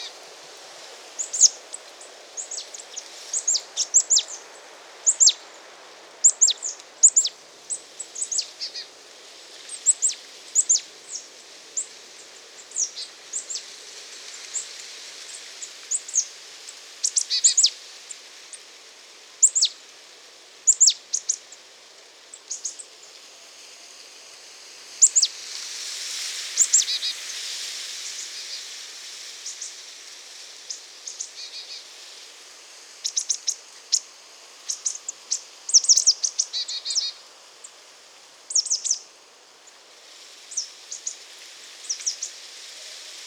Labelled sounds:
Marsh Tit (Poecile palustris)